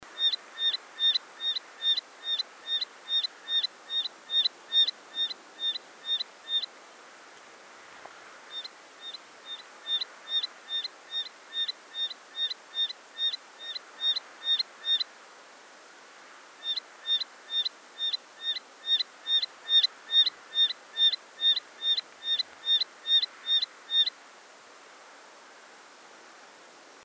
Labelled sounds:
Karoo Eremomela (Eremomela gregalis)
- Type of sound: call
- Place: c35km from R355 on rd into Tankwa Karoo NP, Breede River DC, Cape Winelands, Western Cape, South Africa
- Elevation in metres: 400
- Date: 2019-10-23 07:54